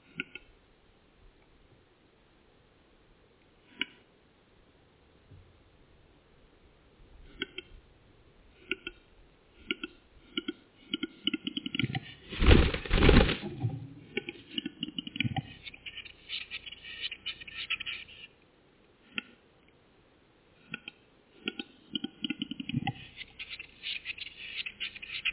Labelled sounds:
Western Capercaillie (Tetrao urogallus)
- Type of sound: song